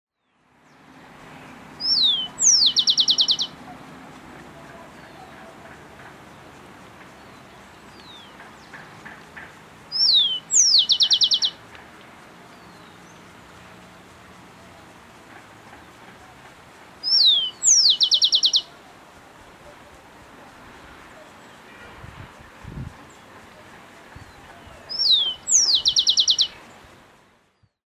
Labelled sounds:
Rufous-collared Sparrow (Zonotrichia capensis)
- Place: Túquerres, Narino, Colombia
- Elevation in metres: 3300
- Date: 2022-12-11 07:00